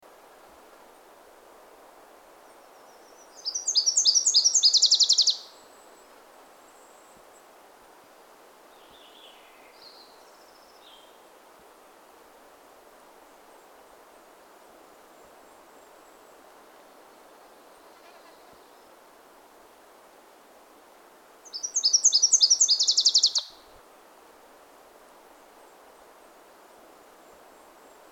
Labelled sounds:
Nashville Warbler (Leiothlypis ruficapilla)
- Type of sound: song
- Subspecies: ridgwayi
- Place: Keenes Horse Camp/ Muddy Meadows Area, Skamania County, Washington, United States
- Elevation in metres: 1300
- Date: 2015-06-17 10:08
- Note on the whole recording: Probably same individual as XC269035